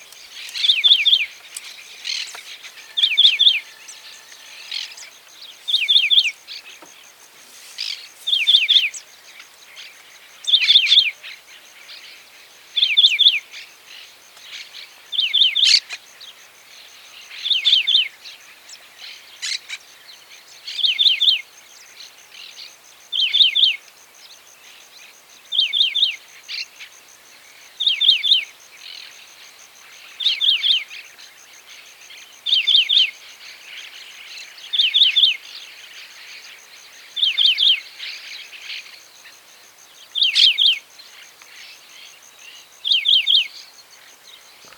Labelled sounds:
Many-colored Chaco Finch (Saltatricula multicolor)
- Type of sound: song